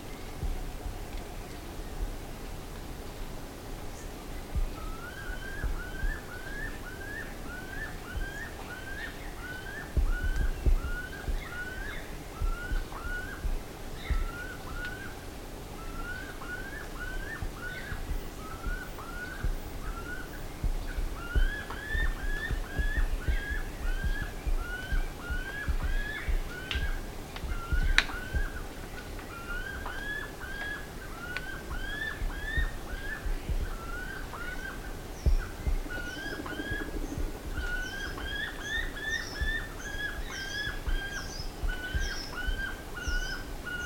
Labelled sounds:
Andean Guan (Penelope montagnii)
- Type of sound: call